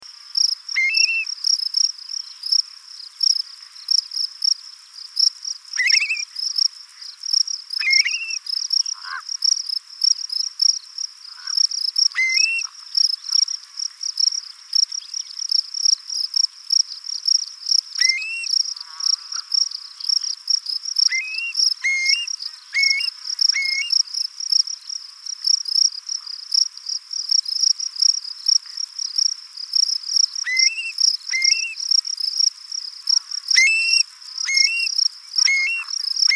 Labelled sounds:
Long-billed Curlew (Numenius americanus)
- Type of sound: call
- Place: NE Las Animas County, Colorado, United States
- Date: 2007-05-20 10:50